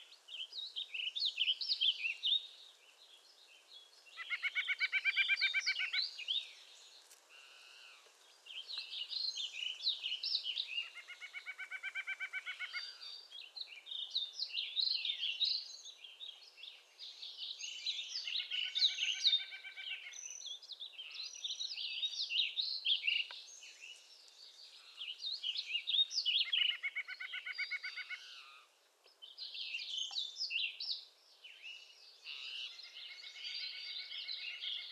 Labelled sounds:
Warbling Vireo (Vireo gilvus)
- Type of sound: song